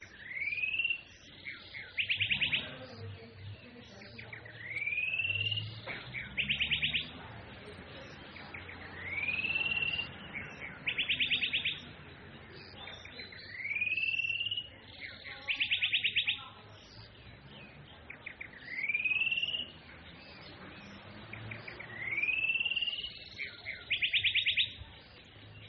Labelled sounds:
Grey-capped Warbler (Eminia lepida)
- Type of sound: song
- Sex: male
- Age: adult
- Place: Gibb's Farm, Karatu, Manyara Region, Tanzania
- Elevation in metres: 1600
- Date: 2023-11-21